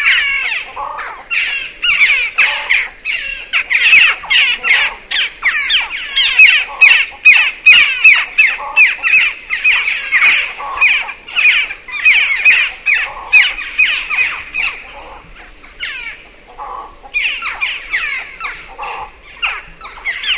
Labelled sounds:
Western Jackdaw (Coloeus monedula)